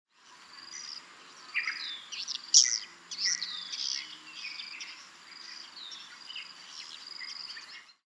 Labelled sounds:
Germain's Swiftlet (Aerodramus germani)